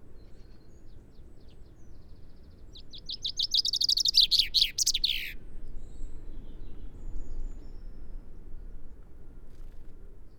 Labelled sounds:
Common Chaffinch (Fringilla coelebs)
- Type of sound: song